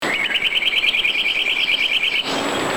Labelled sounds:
White-browed Nuthatch (Sitta victoriae)
- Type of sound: song
- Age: adult
- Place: Kanpetlet (near Nghka), Mindat, Chin State, Myanmar
- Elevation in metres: 3100
- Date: 2010-10-21 10:30